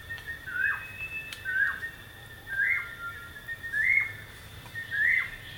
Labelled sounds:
Levaillant's Cuckoo (Clamator levaillantii)
- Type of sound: call
- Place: Kibale (near Bigodi), Kamwenge, Western Region, Uganda
- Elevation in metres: 1200
- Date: 2023-07-01 17:00